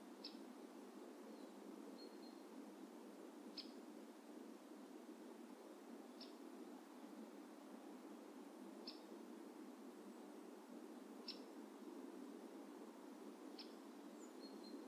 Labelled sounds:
Great Spotted Woodpecker (Dendrocopos major)
- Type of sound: alarm call